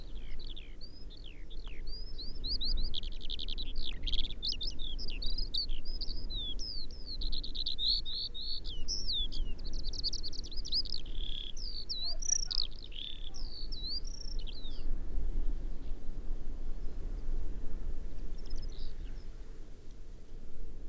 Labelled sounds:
Eurasian Skylark (Alauda arvensis)
- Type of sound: song
- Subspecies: arvensis
- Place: Ryedale District (near West Lutton), North Yorkshire, England, United Kingdom
- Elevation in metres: 100
- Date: 2022-05-21 09:13